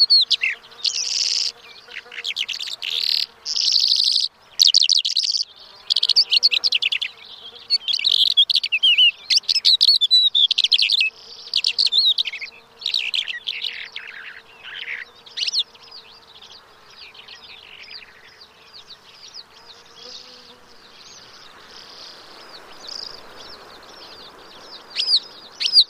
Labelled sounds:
Calandra Lark (Melanocorypha calandra)
- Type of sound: song